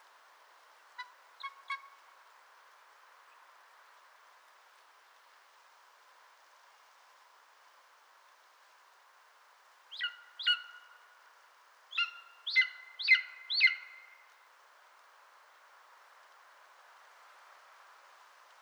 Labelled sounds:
Golden Eagle (Aquila chrysaetos)